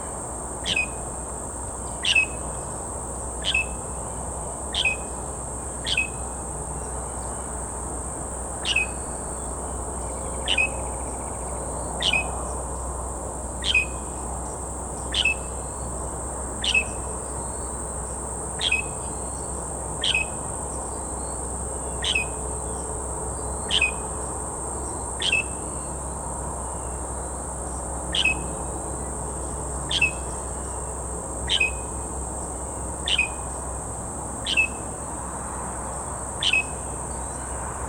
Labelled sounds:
Loggerhead Shrike (Lanius ludovicianus)
- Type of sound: song